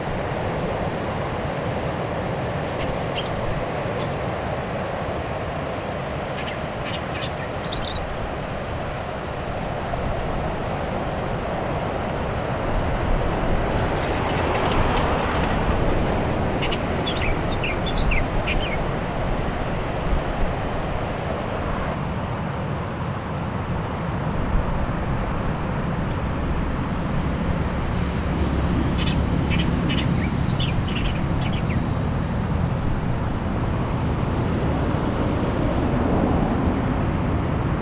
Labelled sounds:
Nauru Reed Warbler (Acrocephalus rehsei)
- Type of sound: song
- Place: Meneng, Nauru
- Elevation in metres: 0
- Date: 2017-02-24 09:00
- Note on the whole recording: Singing from seashore shrubs (Scaevola taccada) and then flying up into coconut palm (Cocos nucifera)